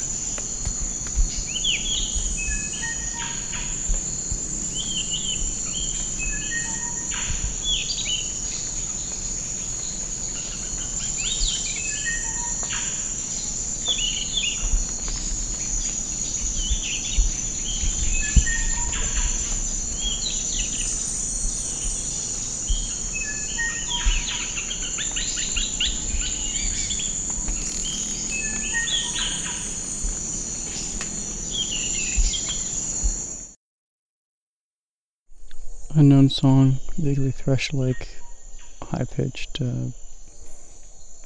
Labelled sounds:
Yellow-rumped Flycatcher (Ficedula zanthopygia)
- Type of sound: song
- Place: Siberut Selatan, Kabupaten Kepulauan Mentawai, Sumatera Barat, Indonesia
- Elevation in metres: 30
- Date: 2018-03-07 08:00
- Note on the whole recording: Unseen bird. The song in question is a short high-pitched warble consisting of sweet and burry notes, not more than 1-2 seconds long. The loudest calls on the cut are Dicrurus sumatranus viridinitens song and Pycnonotus plumosus calls